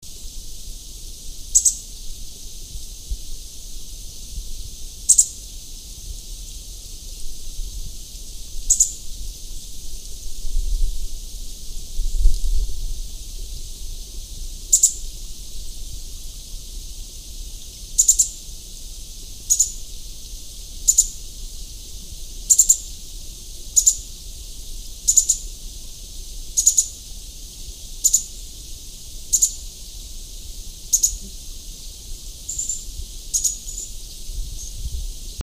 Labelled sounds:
Sharp-tailed Streamcreeper (Lochmias nematura)
- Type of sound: call
- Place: Foz Rio Monte Alegre, Chapecó, Santa Catarina, Brazil
- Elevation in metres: 500
- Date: 2010-04-16 13:30